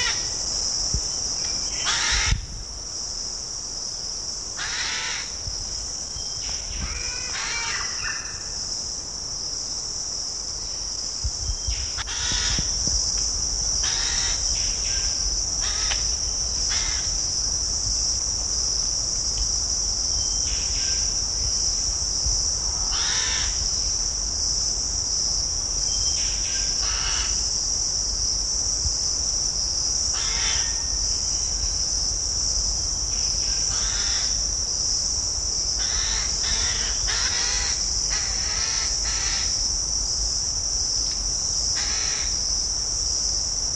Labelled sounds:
New Caledonian Crow (Corvus moneduloides)